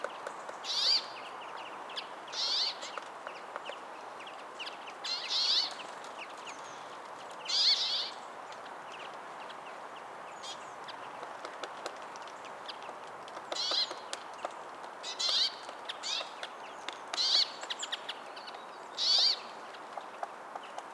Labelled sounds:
Brambling (Fringilla montifringilla)
- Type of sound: call
- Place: Gaaden (near Gaaden bei Mödling), Mödling, Niederösterreich, Austria
- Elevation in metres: 320
- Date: 2023-10-31 07:00